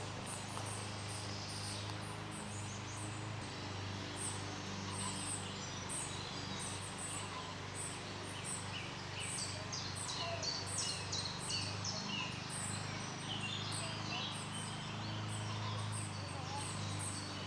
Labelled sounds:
Common Firecrest (Regulus ignicapilla)
- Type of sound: begging call, call
- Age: juvenile
- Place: Îles Chausey, Granville, Manche, Normandie, France
- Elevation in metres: 10
- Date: 2022-05-12 08:00